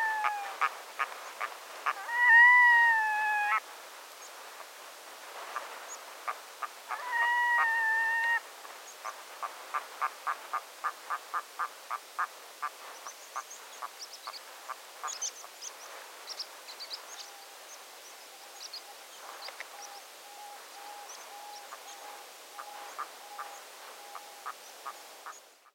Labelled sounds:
Red-throated Loon (Gavia stellata)